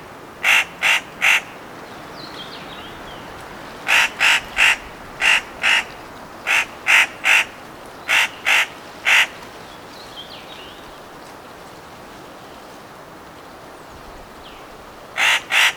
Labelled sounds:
Spotted Nutcracker (Nucifraga caryocatactes)